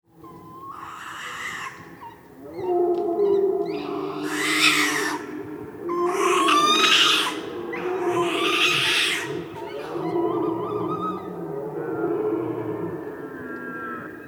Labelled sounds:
Tawny Owl (Strix aluco)
- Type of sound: alarm call, flight call
- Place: Poland
- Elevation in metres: 110
- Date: 2020-09-18 23:10
- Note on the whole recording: Sounds of rutting season of Red Deer in the background